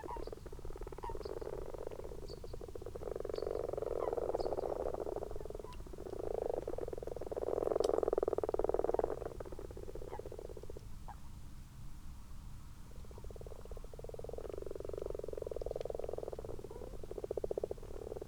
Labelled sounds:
Common Frog (Rana temporaria)
- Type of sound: advertisement call